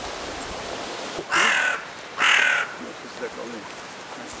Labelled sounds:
Carrion Crow (Corvus corone)
- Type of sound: call, flight call
- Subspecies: orientalis
- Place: Ulaanbaatar, Khan-Uul, Ulaanbaatar, Mongolia
- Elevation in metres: 2000
- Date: 2022-08-25 12:00